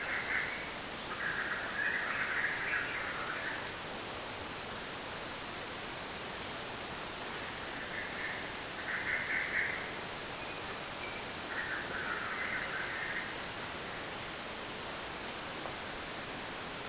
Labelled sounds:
Little Greenbul (Eurillas virens)
- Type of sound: call